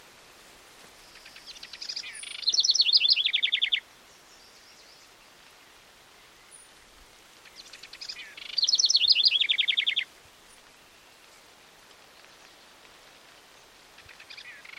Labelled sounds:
House Wren (Troglodytes aedon)
- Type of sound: song
- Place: 3 km south of Fishing Lake, SK, Canada
- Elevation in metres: 550
- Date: 2015-06-29 15:37
- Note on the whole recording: Recorded using a Sennheiser ME66 /K6 mic and a Olympus LS-14 recorder. Modifications: HPF900 @ 6dB roll-off Same individual as XC278235, XC278237, XC278238